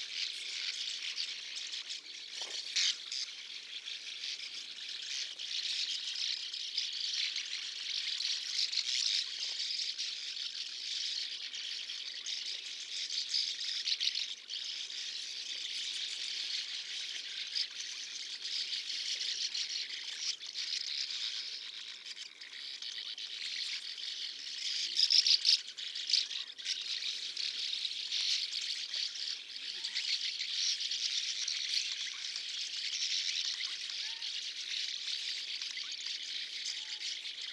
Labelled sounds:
Pale Martin (Riparia diluta)